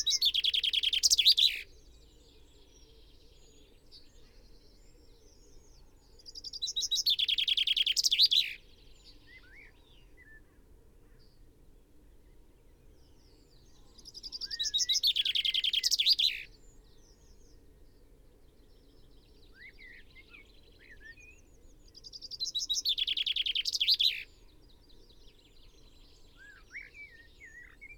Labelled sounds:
Common Chaffinch (Fringilla coelebs)
- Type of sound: song